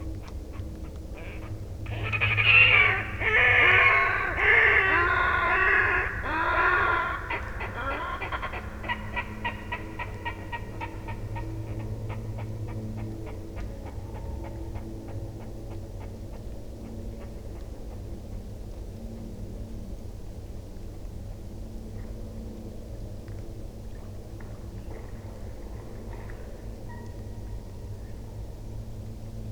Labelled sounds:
Red-necked Grebe (Podiceps grisegena)
- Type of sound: song
- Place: Österängby, Rimbo, Uppland, Sweden
- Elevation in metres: 30
- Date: 2023-04-16 02:11